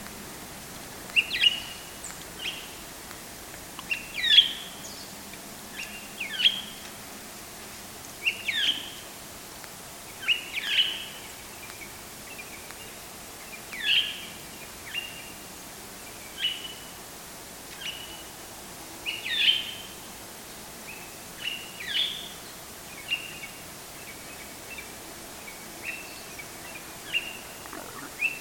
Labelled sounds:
Tenerife Blue Chaffinch (Fringilla teydea)
- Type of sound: call